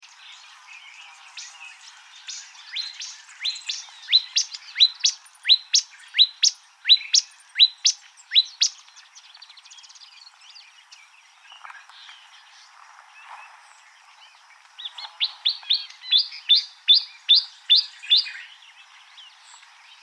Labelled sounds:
Red-faced Cisticola (Cisticola erythrops)
- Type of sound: song
- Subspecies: sylvia
- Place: Del Monte Estate (south), Thika, Kenya
- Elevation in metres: 1400
- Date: 2016-11-05 13:00